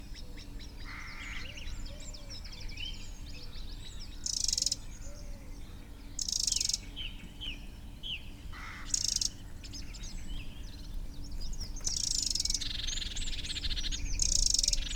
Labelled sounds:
Eurasian Wren (Troglodytes troglodytes)
- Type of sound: call
- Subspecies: troglodytes
- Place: Ryedale District (near Helperthorpe), North Yorkshire, England, United Kingdom
- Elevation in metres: 80
- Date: 2019-02-17 06:45